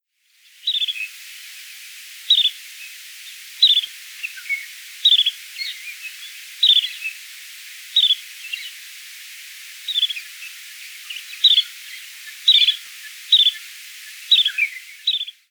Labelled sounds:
Orange River White-eye (Zosterops pallidus)
- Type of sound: call
- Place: Kroonstad, Northern Free State, Free State, South Africa
- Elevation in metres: 1300
- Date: 2019-08-25 07:30
- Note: Calling from riverine bush. Wind noise reduced